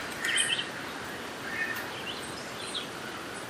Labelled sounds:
Chivi Vireo (Vireo chivi)
- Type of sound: song
- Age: adult
- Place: Maceió, Maceió, State of Alagoas, Brazil
- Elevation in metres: 60
- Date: 2022-01-08 5:37